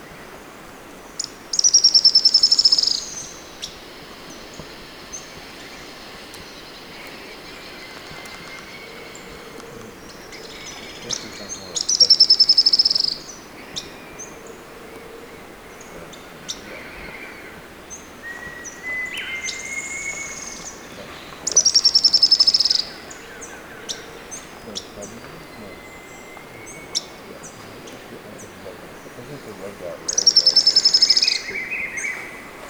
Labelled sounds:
Araucaria Tit-Spinetail (Leptasthenura setaria)
- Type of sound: song
- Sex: male
- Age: adult
- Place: National Forest Canela, Canela, Rio Grande do Sul, Brazil
- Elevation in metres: 750
- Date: 2023-08-01 09:00